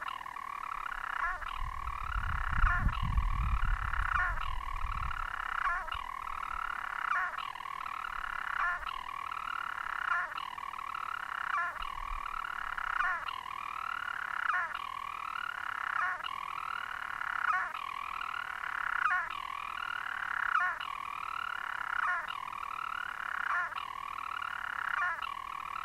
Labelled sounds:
European Storm Petrel (Hydrobates pelagicus)
- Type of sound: song